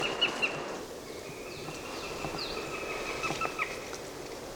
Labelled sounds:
Northern Goshawk (Accipiter gentilis)
- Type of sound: alarm call
- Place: Grande-Rivière Château, Jura, Bourgogne-Franche-Comté, France
- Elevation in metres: 1100
- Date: 2021-04-05 07:00